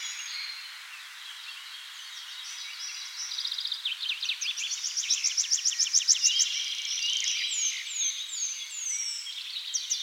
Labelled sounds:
Tree Pipit (Anthus trivialis)
- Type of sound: song